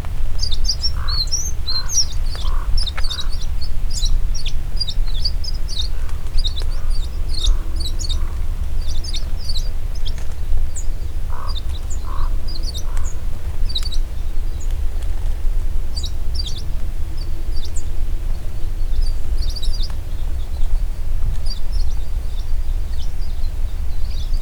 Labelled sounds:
American Tree Sparrow (Spizelloides arborea)
- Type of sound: call